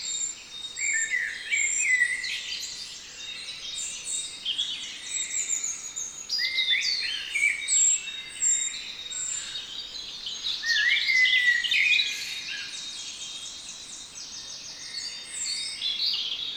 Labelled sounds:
Eurasian Treecreeper (Certhia familiaris)
- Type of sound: call